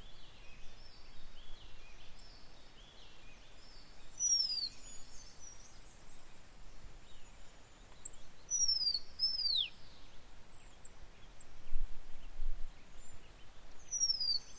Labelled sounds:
Rufous-collared Sparrow (Zonotrichia capensis)
- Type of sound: song